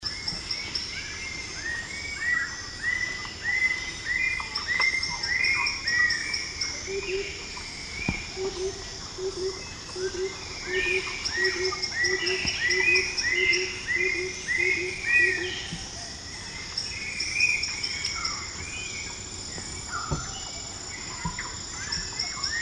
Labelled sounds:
White-eyed Attila (Attila bolivianus)
- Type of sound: song
- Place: Reserva Extrativista Alto Juruá. Lago Acuriá, Brazil
- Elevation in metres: 220
- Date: 1999-09-25 06:40